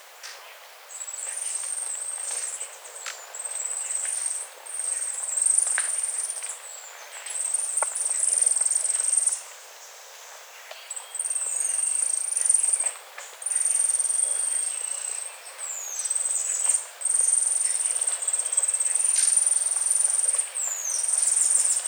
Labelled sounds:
Pearled Treerunner (Margarornis squamiger)
- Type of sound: song
- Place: Bellavista Cloud Forest Reserve, Ecuador
- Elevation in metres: 2200
- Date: 2023-10-01 10:00